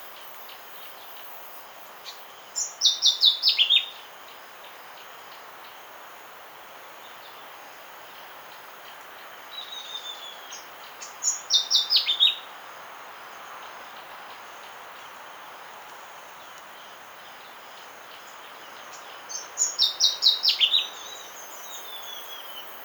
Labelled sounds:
Grey Sunbird (Cyanomitra veroxii)
- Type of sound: call
- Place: Sibaya Coastal Conservancy, eThekwini Metropolitan Municipality, KwaZulu-Natal, South Africa
- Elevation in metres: 30
- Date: 2023-02-11 08:30